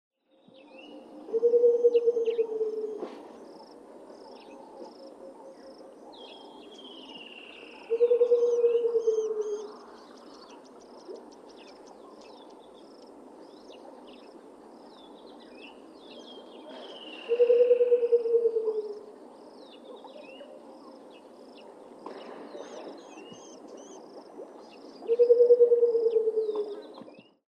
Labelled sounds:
Burchell's Coucal (Centropus burchellii)
- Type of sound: song
- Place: Mopani area, Kruger National Park, Limpopo, South Africa
- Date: 2013-02-09 18:00